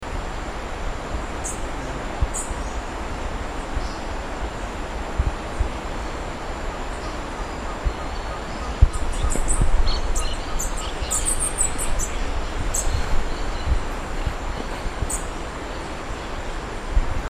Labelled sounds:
Opal-crowned Tanager (Tangara callophrys)
- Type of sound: call
- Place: Tunnel near Tarapoto, San Martin, Peru
- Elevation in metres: 500
- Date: 2006-09-21 13:00
- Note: A small flock of only this Tangara